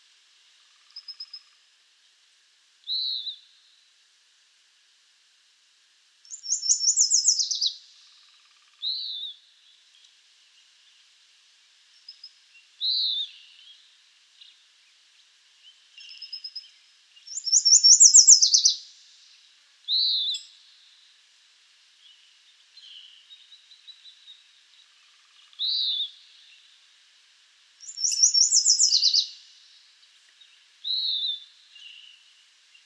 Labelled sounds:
American Yellow Warbler (Setophaga aestiva)
- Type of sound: song